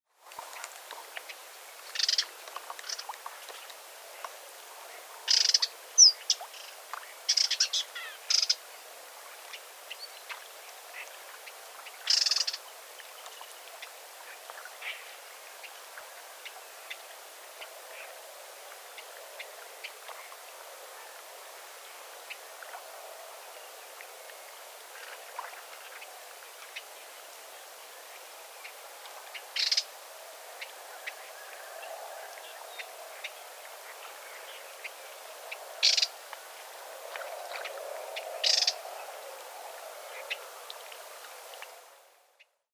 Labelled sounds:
Menetries's Warbler (Curruca mystacea)
- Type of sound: call, song
- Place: Barr al Hikman, Oman
- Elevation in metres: 0
- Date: 2012-12-07 07:00